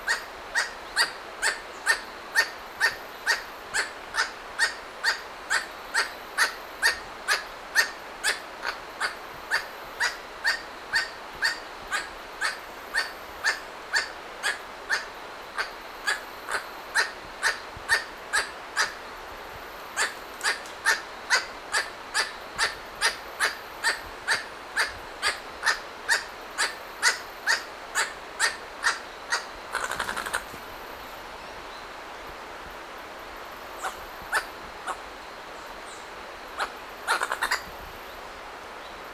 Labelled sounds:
Black-throated Toucanet (Aulacorhynchus atrogularis)
- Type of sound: call